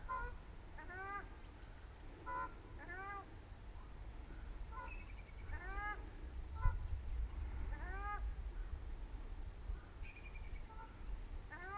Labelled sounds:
Ruddy Shelduck (Tadorna ferruginea)
- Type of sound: duet